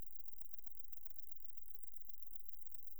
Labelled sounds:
Long-winged Conehead (Conocephalus fuscus)
- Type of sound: calling song
- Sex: male
- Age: adult
- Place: Hengelo, Station Hengelo Gezondheidspark, Netherlands
- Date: 2017-08-25 10:14